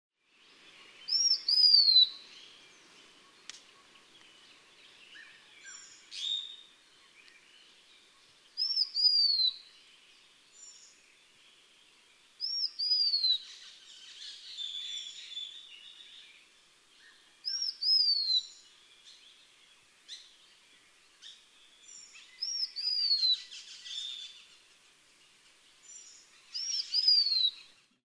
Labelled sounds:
Blue-winged Minla (Actinodura cyanouroptera)
- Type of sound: song
- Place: Mohan area, Corbett NP buffer zone, Uttarakhand, India
- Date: 2019-04-10 18:00